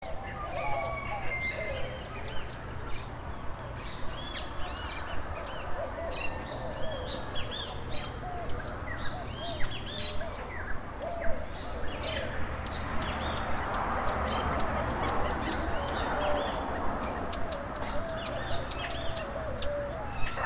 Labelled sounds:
Green-breasted Mango (Anthracothorax prevostii)
- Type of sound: call
- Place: Chomes, Puntarenas, Costa Rica
- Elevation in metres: 0
- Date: 2017-01-24 08:30